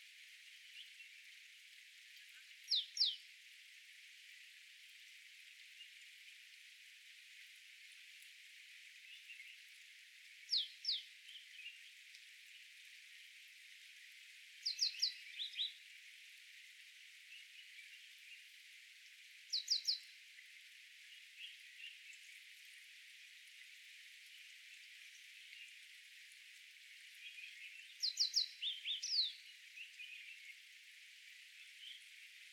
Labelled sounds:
African Pied Wagtail (Motacilla aguimp)
- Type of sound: call